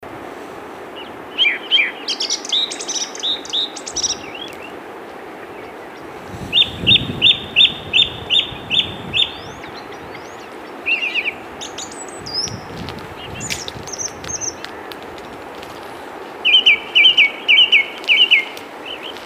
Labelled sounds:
Song Thrush (Turdus philomelos)
- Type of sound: song
- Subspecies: clarkei
- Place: Wassenaarse Slag, Wassenaar, Zuid-Holland, Netherlands
- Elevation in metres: 5
- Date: 2010-04-12 20:57